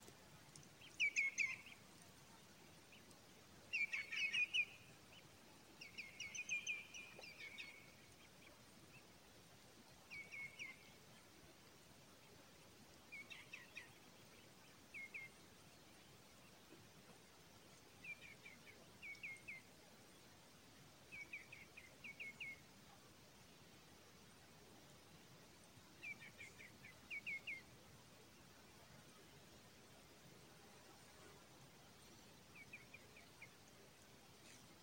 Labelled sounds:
Common Greenshank (Tringa nebularia)
- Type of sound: flight call
- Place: Jaruge, Općina Sikirevci, Brodsko-posavska županija, Croatia
- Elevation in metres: 80
- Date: 2020-09-10 18:00